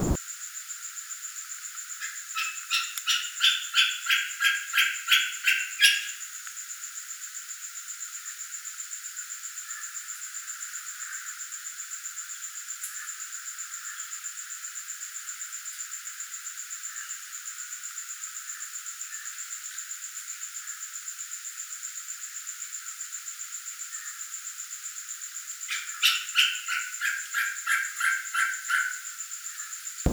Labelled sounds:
Ferruginous Pygmy Owl (Glaucidium brasilianum)
- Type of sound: song
- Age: adult
- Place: Coatzacoalcos, Coatzacoalcos Municipality, Veracruz, Mexico
- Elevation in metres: 20
- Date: 2023-10-30 04:35
- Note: Song of the strigidae heared in the early hours of the day, not possible to see it due it was on a tree canopy, sound recorded and processed in the Raven Lite 2 software, volume was amplify to have better volume, background song from a cricket